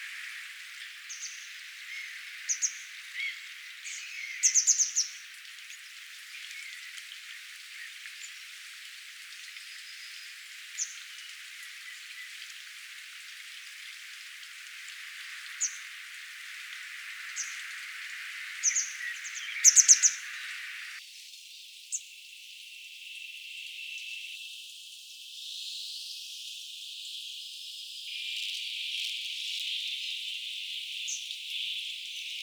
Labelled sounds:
Grey Wagtail (Motacilla cinerea)